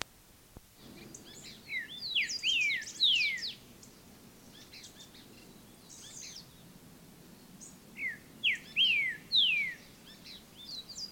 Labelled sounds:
Streaked Saltator (Saltator striatipectus)
- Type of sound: song